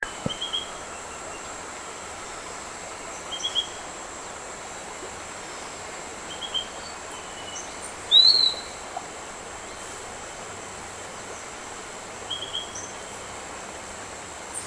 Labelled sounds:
Piratic Flycatcher (Legatus leucophaius)
- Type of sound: song
- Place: Reserva Natural Cañon del Río Claro “ El Refugio”, Antioquia, Colombia
- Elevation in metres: 440
- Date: 2018-07-24 10:41